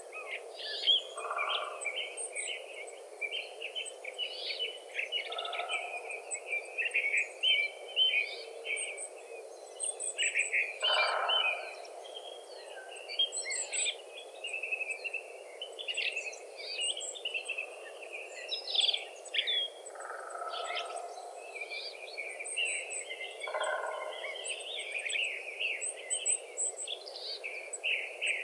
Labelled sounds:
Goldcrest (Regulus regulus)
- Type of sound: call